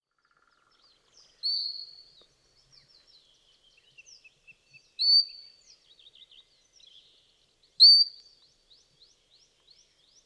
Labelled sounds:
Great Grey Shrike (Lanius excubitor)
- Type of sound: song
- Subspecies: excubitor
- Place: Stensjön, Bjuråker, Hälsingland, Sweden
- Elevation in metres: 340
- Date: 2021-05-13 08:51
- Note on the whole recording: Recorded: General observations: Old-growth northern coniferous forest, mostly Scots pine and dense stands of Norway spruces (Stensjön Nature Reserve). Next to a mire. The shrike sings from the top of a spruce. Clear skies. Temperature: 15°C/59 °F. No wind. Recording remarks: Same individual as recorded in XC647984 and XC647949, recordings including a double-note song types Other distinguishable species: Sound classification and rendering: NatureGuides, 2020, Birds of Western Palearctic, AppStore; Svensson, Mullarney and Zetterström, 2009, Collins Bird Guide, Second Edition, HarperCollinsPublishers. Recording equipment: Dodotronic Hi-sound Stereo AOL Parabolic Microphone, Sony PCM-A10 Recorder